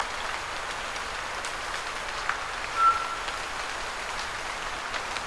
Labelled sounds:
Solitary Tinamou (Tinamus solitarius)
- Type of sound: song
- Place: Serra da Graciosa, Paraná, Brazil
- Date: 2004-08-11 08:00
- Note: ID certainty 90%. (Archiv. tape 335 side A track 14 seq. A)